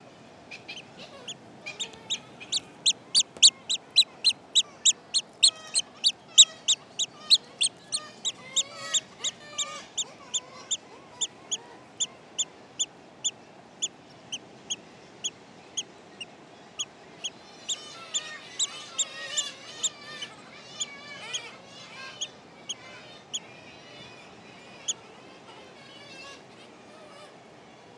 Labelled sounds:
Black-legged Kittiwake (Rissa tridactyla)
- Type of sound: begging call
- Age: nestling
- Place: Northumberland, England, United Kingdom
- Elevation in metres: 10
- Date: 2008-07-02 12:00
- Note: 3w old, very close, mic in nest